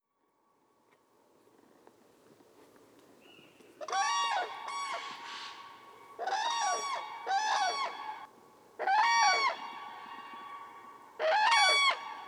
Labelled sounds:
Common Crane (Grus grus)
- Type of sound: call
- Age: adult
- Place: Måsalycke mosse, Simrishamn Municipality, Skåne County, Sweden
- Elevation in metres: 110
- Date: 2024-02-24 10:30
- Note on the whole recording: Couple walking on a bog, Probably coming breeding area. Forest in the background gives nice echo-effect